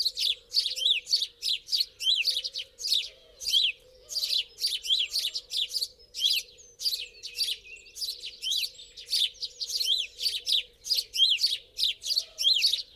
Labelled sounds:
House Sparrow (Passer domesticus)
- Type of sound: call